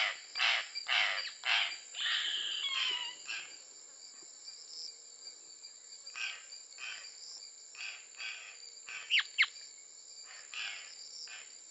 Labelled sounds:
Roadside Hawk (Rupornis magnirostris)
- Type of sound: call